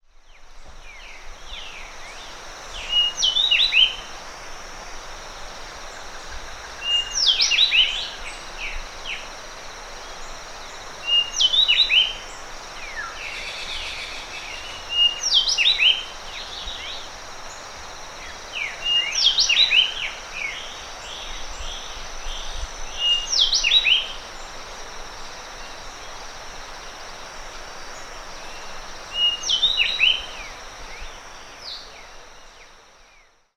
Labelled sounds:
Speckle-breasted Wren (Pheugopedius sclateri)
- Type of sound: song
- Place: Colombia Laguna Tabacal, Colombia
- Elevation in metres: 1200